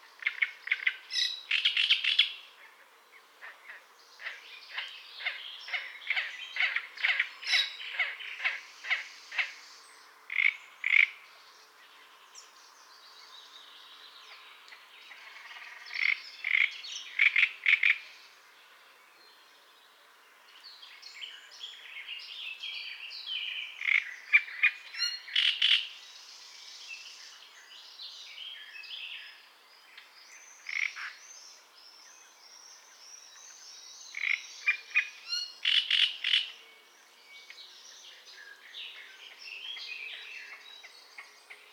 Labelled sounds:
Great Reed Warbler (Acrocephalus arundinaceus)